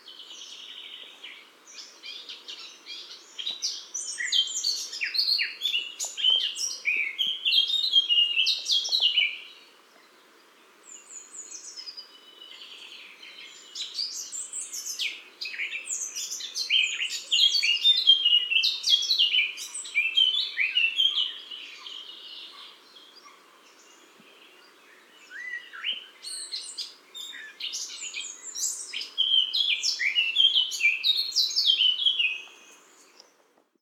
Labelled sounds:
Eurasian Blackcap (Sylvia atricapilla)
- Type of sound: song